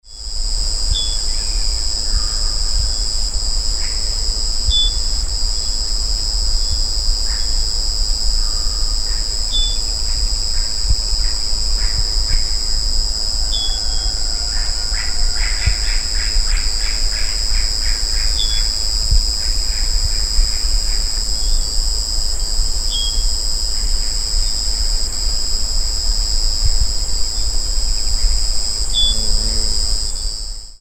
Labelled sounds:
Fiery-capped Manakin (Machaeropterus pyrocephalus)
- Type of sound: song
- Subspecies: pyrocephalus
- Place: Limonchayoc, Cusco, Peru
- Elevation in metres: 600
- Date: 2009-10-04 08:40